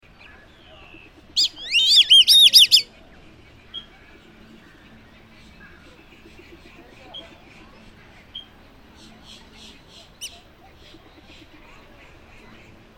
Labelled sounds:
Black-bellied Whistling Duck (Dendrocygna autumnalis)
- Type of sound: call
- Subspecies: fulgens
- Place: Wakodahatchee Wetlands, Palm Beach Co., Florida, United States
- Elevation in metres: 4
- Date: 2012-05-20 15:00
- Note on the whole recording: natural vocalization from a bird perched on the railing of a boardwalk through a wetland. When giving the longer vocalization the bird would lift its head over its body. A few shorter calls in the second half of the cut, the last few as the bird flushed from the railing and into the wetland